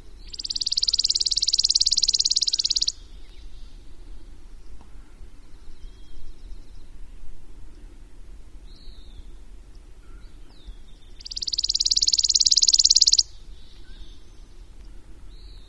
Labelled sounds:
Chipping Sparrow (Spizella passerina)
- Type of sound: song